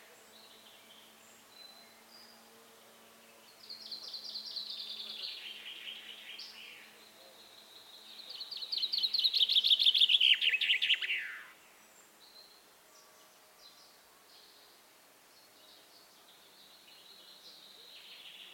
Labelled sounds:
Common Chaffinch (Fringilla coelebs)
- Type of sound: song